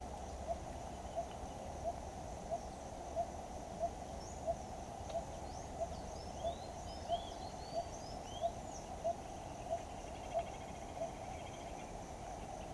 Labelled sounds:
Plain-breasted Ground Dove (Columbina minuta)
- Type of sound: song
- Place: Macaé, Rio de Janeiro, Brazil
- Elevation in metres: 10
- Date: 2012-12-04 07:30
- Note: Bad quality recording, but since there are few recordings of C. minuta in the site and none for SE Brazil, I'm uploading this one